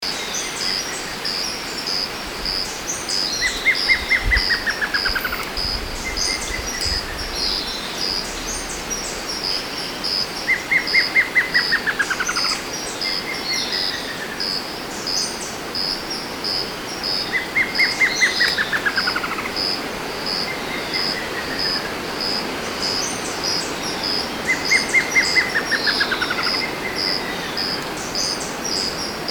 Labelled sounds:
Plain Antvireo (Dysithamnus mentalis)
- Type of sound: call, song
- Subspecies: tavarae
- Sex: female, male
- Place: Serranía Sadiri, Madidi NP, La Paz, Bolivia
- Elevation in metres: 900
- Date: 2019-10-14 09:10